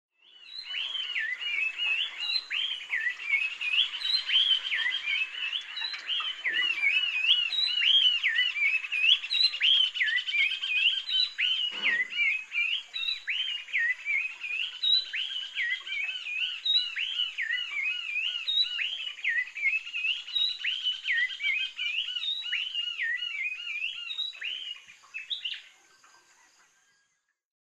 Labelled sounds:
Oriole Warbler (Hypergerus atriceps)
- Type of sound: song
- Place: Janjanbureh, Janjanbureh, Central River, Gambia
- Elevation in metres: 10
- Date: 2018-06-24 07:00